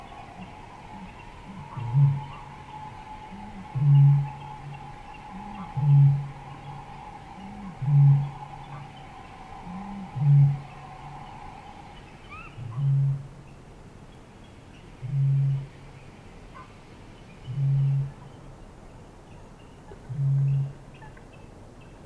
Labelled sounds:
Eurasian Bittern (Botaurus stellaris)
- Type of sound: song
- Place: Gmina Lubasz (near Krucz), Czarnków-Trzcianka County, Greater Poland Voivodeship, Poland
- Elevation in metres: 60
- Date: 2022-04-03 18:30
- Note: fispond, reeds, 2 males one by one